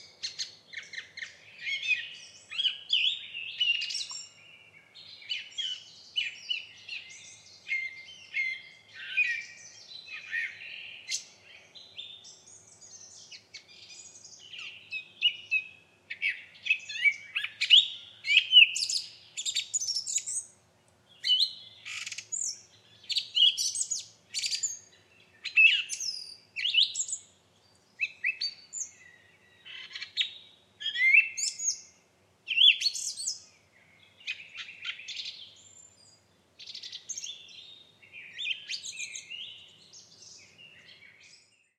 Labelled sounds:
Song Thrush (Turdus philomelos)
- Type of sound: song